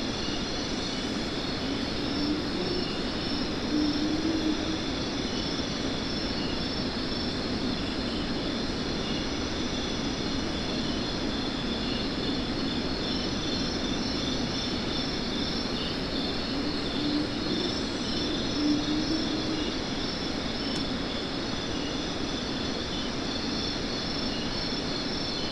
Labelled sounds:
Nocturnal Curassow (Nothocrax urumutum)
- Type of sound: song